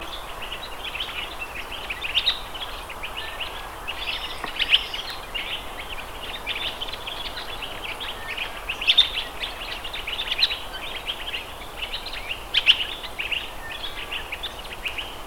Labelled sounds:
Grey Silky-flycatcher (Ptiliogonys cinereus)
- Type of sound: call
- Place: Cerro San Felipe (La Cumbre), Oaxaca, Mexico
- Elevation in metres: 2600
- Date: 2001-03-21 11:00
- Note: ID certainty 100%. (Archiv. tape 125 side B track 12 seq. A)